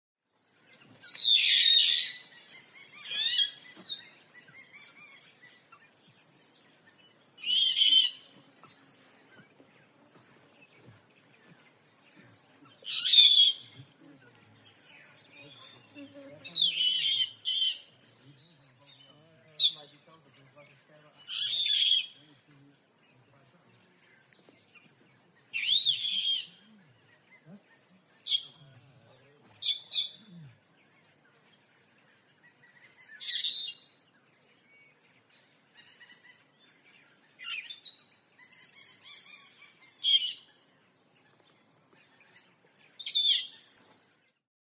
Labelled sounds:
Red-bellied Parrot (Poicephalus rufiventris)
- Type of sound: call
- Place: Afar Plains, Ethiopia
- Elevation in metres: 900
- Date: 2011-02-01 09:45